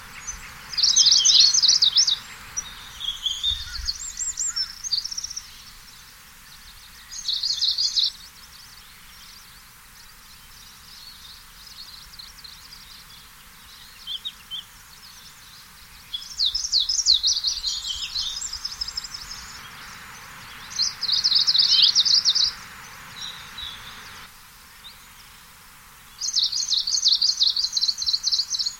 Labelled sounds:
Greenish Warbler (Phylloscopus trochiloides)
- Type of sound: song
- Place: Gaodianzi, Rilong, Sichuan, China
- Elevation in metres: 3500
- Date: 2015-06-07 08:30